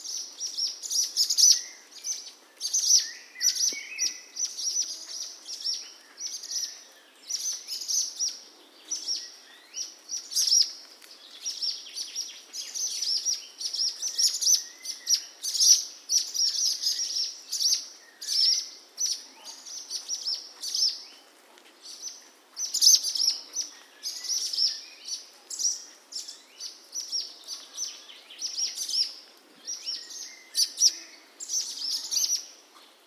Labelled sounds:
Barn Swallow (Hirundo rustica)
- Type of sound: flight call
- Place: Haeska, Matsalu National Park, Estonia
- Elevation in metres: 10
- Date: 2016-06-24 21:13